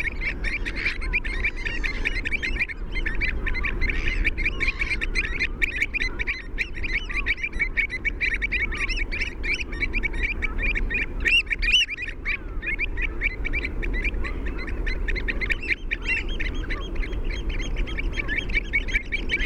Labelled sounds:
Pied Avocet (Recurvirostra avosetta)
- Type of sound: call